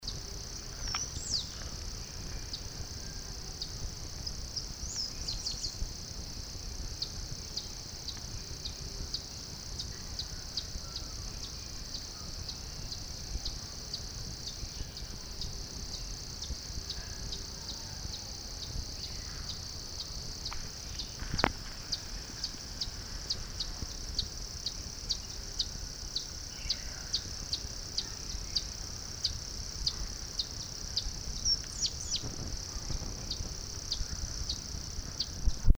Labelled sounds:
Rufous-capped Brushfinch (Atlapetes pileatus)
- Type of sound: call, song
- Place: Tamaulipas, Rancho del Cielo, Mexico
- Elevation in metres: 1100
- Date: 1989-08-13
- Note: Calls, natural song